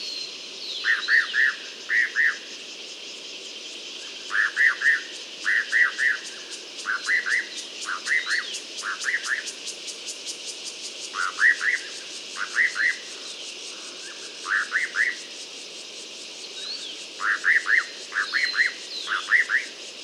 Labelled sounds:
Taiwan Scimitar Babbler (Pomatorhinus musicus)
- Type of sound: call
- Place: Nanheng, Taiwan
- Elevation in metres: 1900
- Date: 2020-06-16 09:00